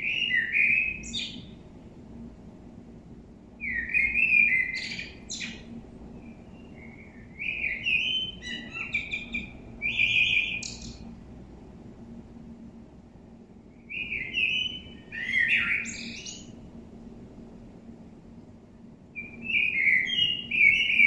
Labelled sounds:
Common Blackbird (Turdus merula)
- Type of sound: song